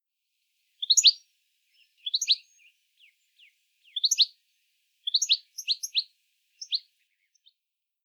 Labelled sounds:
European Goldfinch (Carduelis carduelis)
- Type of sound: call, song
- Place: Urdenbacher Kämpen, Düsseldorf, Nordrhein-Westfalen, Germany
- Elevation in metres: 40
- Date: 2017-06-05 14:30